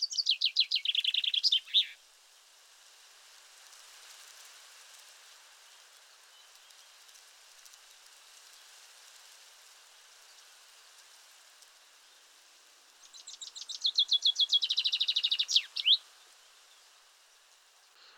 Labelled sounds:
Common Chaffinch (Fringilla coelebs)
- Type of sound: song